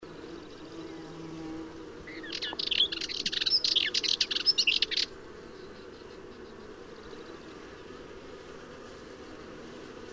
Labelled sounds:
Sardinian Warbler (Curruca melanocephala)
- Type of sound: call, song
- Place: Bellaguarda, Les Garrigues, Catalunya, Spain
- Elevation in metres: 650
- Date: 2019-03-24 09:00
- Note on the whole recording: Same bird as XC463248. Calls at 1:15